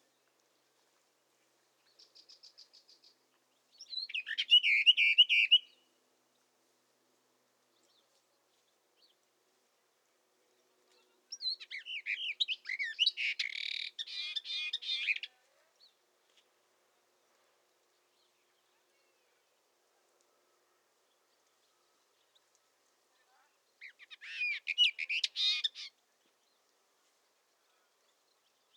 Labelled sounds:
Western Orphean Warbler (Curruca hortensis)
- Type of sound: song